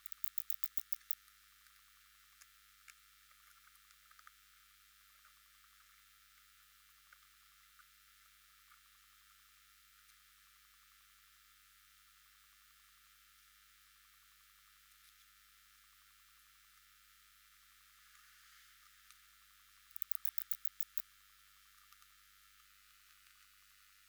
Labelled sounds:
Dodecanese Bright Bush-cricket (Poecilimon deplanatus)
- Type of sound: calling song